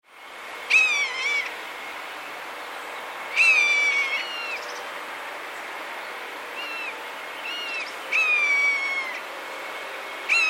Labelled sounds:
Common Buzzard (Buteo buteo)
- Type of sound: call
- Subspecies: buteo
- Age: juvenile
- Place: Enseada de Espiñeiro, Arousa, Pontevedra, Galicia, Spain
- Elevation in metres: 0
- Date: 2021-07-21 10:00
- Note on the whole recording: Calls of a pair of youngs perched on a pine